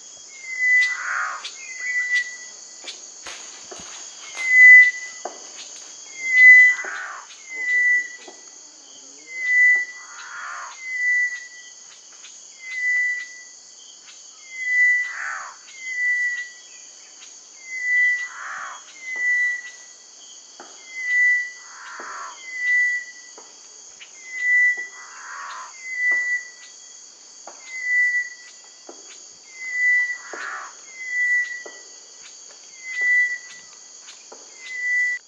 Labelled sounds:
Tropical Boubou (Laniarius major)